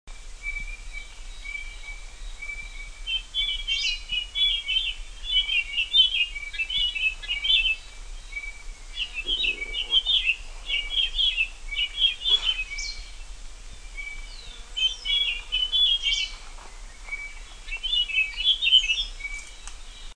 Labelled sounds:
Archer's Ground Robin (Cossypha archeri)
- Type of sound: song
- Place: Volcanoes National Park (near Ngiko), Musanze, North-Kivu, Rwanda
- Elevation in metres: 2900
- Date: 2013-11-10 08:38
- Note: Some high-pass filtering used